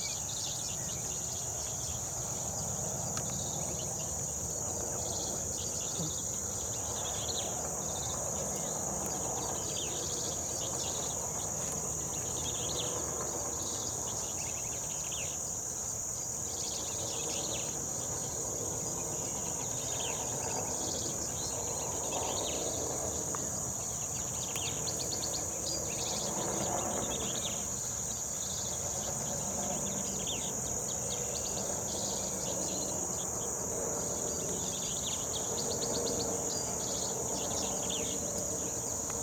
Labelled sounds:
Bell's Vireo (Vireo bellii)
- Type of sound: song